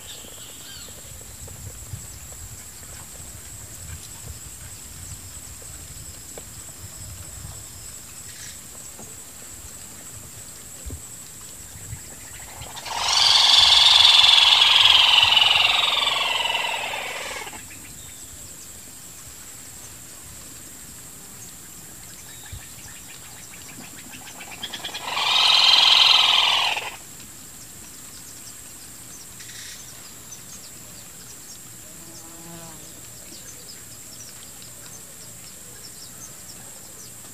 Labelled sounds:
Rufous-sided Crake (Laterallus melanophaius)
- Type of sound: call